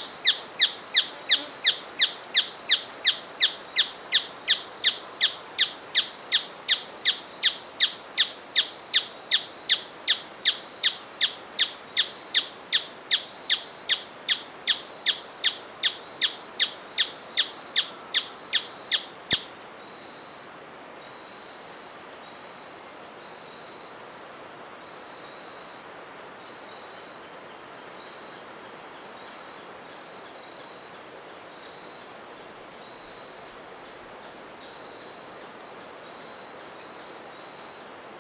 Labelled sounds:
Planalto Tapaculo (Scytalopus pachecoi)
- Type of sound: song